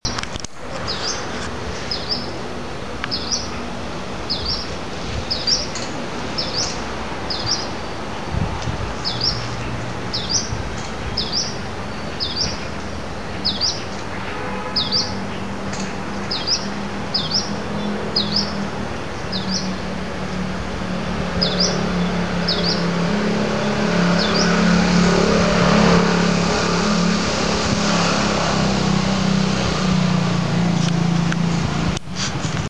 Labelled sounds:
Hume's Leaf Warbler (Phylloscopus humei)
- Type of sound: call
- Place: Bay of Cádiz (near Cádiz), Cádiz, Andalucía, Spain
- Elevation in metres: 10
- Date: 2016-12-27 12:00